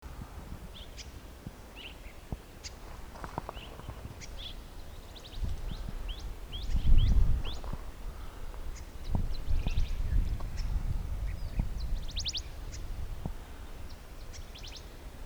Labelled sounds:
Gurney's Sugarbird (Promerops gurneyi)
- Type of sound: call
- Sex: male
- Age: adult
- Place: Bo-Rhebokvlei, Haernersburg, Limpopo, South Africa
- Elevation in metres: 1600
- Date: 2021-02-25 10:00